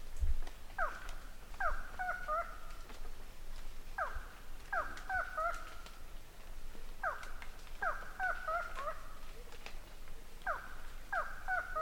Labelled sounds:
Cryptic Forest Falcon (Micrastur mintoni)